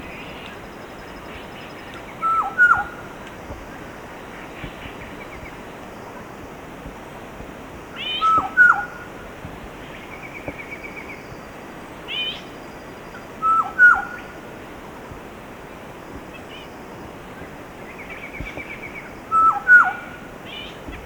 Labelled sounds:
Maroon Oriole (Oriolus traillii)
- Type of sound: call, song
- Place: Cát Tiên National Park, Vietnam
- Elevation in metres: 130
- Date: 2000-04-21